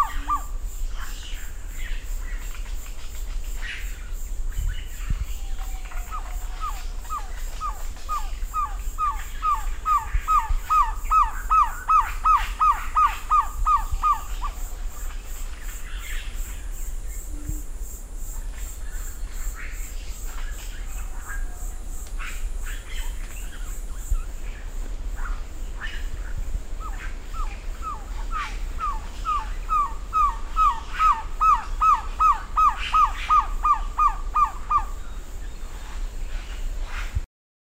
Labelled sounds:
Green-backed Trogon (Trogon viridis)
- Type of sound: song